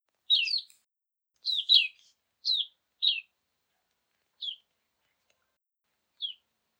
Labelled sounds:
Hill Prinia (Prinia superciliaris)
- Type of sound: song
- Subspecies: superciliaris
- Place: Vườn 12 Con Giáp, Sa Pa, Lào Cai, Vietnam
- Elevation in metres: 1600
- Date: 2023-11-19 15:30